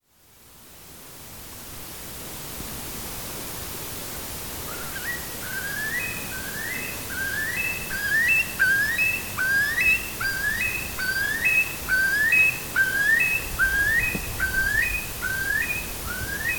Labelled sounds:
Eurasian Curlew (Numenius arquata)
- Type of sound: nocturnal flight call
- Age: adult
- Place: Rùm, Highland Council, Scotland, United Kingdom
- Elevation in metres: 10
- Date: 2024-03-24 20:56